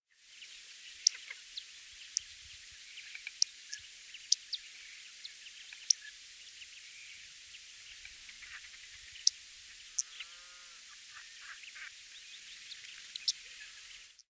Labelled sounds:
Cream-winged Cinclodes (Cinclodes albiventris)
- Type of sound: call
- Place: Junin Lake, Junín, Peru
- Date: 2008-08-01 07:00
- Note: ID certainty 100%. (Archiv. tape 535 side A track 32 seq. B)